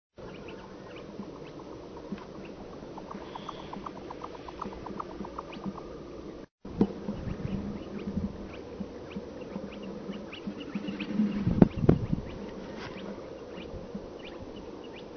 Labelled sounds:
Jack Snipe (Lymnocryptes minimus)
- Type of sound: song
- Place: Bronisławka, near Stary Modlin, Poland
- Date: 2011-04-21 21:00